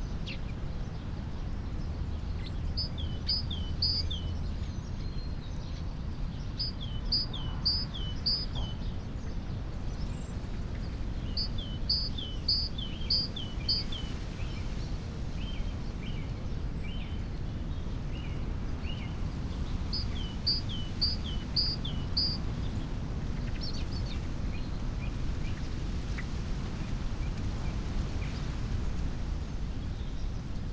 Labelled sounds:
Great Tit (Parus major)